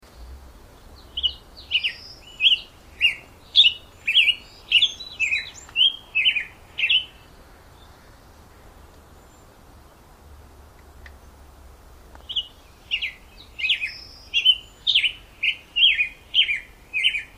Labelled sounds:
Black-headed Grosbeak (Pheucticus melanocephalus)
- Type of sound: song
- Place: Swan Lake, Victoria, B.C., Canada
- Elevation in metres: 50
- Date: 2015-05-22 06:54